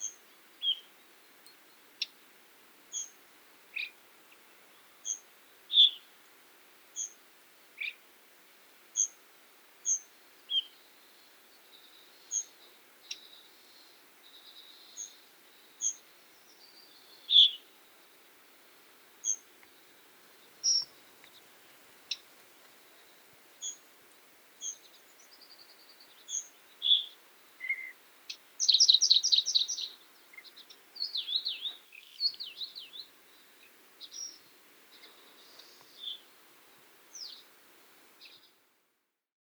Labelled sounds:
Bluethroat (Luscinia svecica)